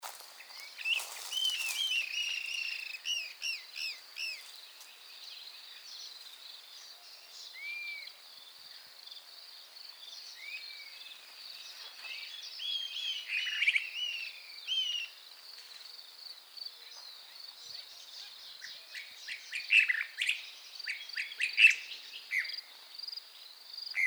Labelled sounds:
Dusky-capped Flycatcher (Myiarchus tuberculifer)
- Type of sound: call
- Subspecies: olivascens
- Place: Portal, Arizona, United States
- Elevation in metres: 1400
- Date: 2012-06-23 05:49
- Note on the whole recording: two birds interacting; 2nd recording of these birds on this date; loud Brown-crested Flycatcher a major nuisance